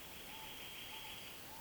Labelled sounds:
White-throated Treecreeper (Cormobates leucophaea)
- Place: Springbrook National Park, Australia
- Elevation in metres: 150
- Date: 2020-11-08 05:00
- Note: Recorded using an AudioMoth 1 metre above ground level in rainforest